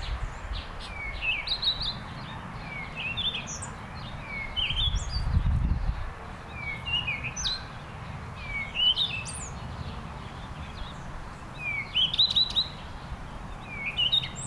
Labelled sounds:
Cape Robin-Chat (Cossypha caffra)
- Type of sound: song